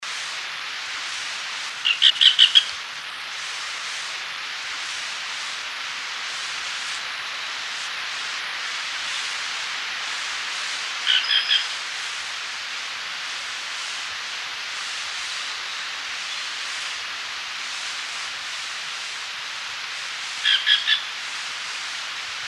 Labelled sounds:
Pernambuco Foliage-gleaner (Automolus lammi)
- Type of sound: call
- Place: Fazenda Pedra Branca, Estação Ecológica de Murici, Murici, Alagoas, Brazil
- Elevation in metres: 420
- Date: 2018-02-27 5:45
- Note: DCB 744-8